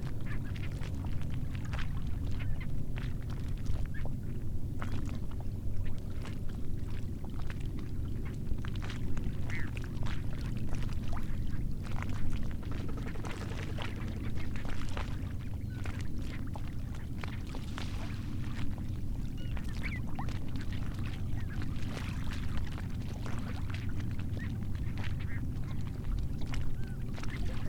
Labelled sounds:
Bonaparte's Gull (Chroicocephalus philadelphia)
- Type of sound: call